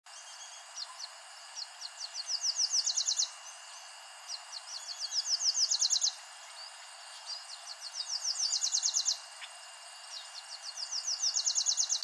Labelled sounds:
Grey-breasted Prinia (Prinia hodgsonii)
- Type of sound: song
- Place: สะพานท่าเสา (near Tambon Tha It), Amphoe Mueang Uttaradit, Chang Wat Uttaradit, Thailand
- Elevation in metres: 70
- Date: 2017-07-24 10:00